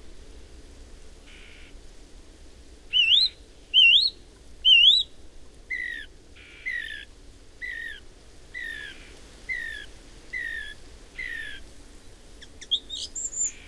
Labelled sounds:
Song Thrush (Turdus philomelos)
- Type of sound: song